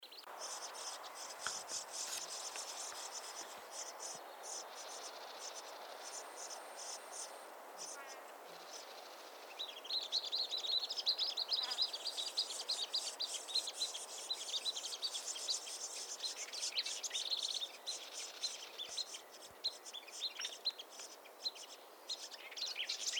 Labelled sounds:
House Wren (Troglodytes aedon)
- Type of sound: call, song
- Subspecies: parkmanii
- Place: La Corona Arriba, Sierra San Pedro Martir, Baja California, Mexico
- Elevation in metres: 2400
- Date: 2001-06-16
- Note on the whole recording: includes begging calls